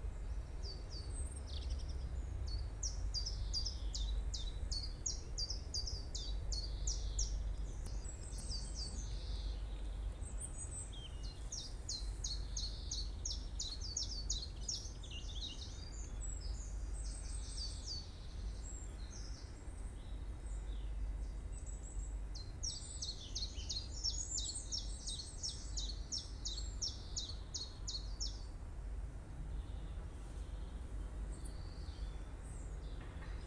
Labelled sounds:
Common Chiffchaff (Phylloscopus collybita)
- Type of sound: song